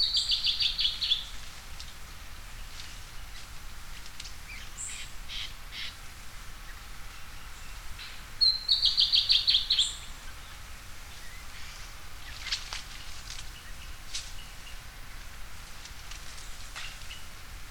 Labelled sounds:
Bertoni's Antbird (Drymophila rubricollis)
- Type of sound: song